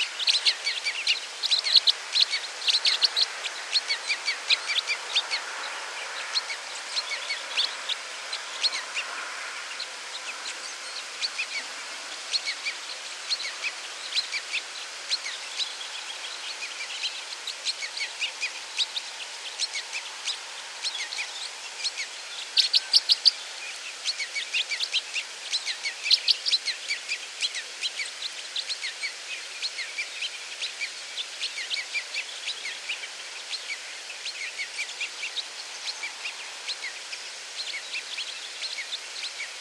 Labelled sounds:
Red Crossbill (Loxia curvirostra)
- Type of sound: call